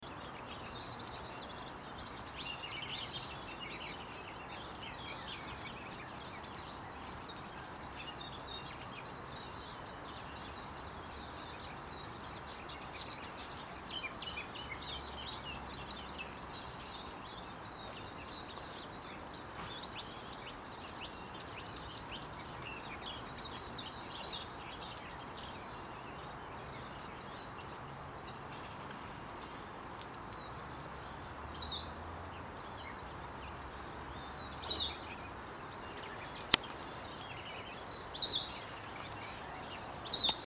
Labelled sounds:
Silvereye (Zosterops lateralis)
- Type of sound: call
- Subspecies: westernensis
- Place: Melbourne, Victoria, Australia
- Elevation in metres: 20
- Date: 2012-06-17 09:00
- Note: A flock of birds calling from shrubs. I'm not certain of the subspecies but westernensis is the most likely